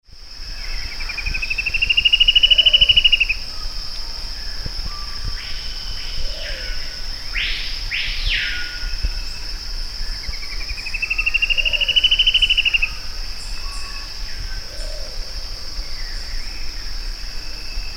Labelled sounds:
Humaita Antbird (Myrmelastes humaythae)
- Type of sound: Song
- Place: Tipishca Lodge, Madre de Dios, Peru
- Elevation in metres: 150
- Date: 2009-09-27 07:15